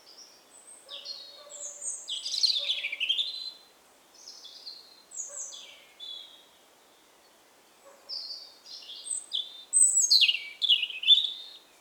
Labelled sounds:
European Robin (Erithacus rubecula)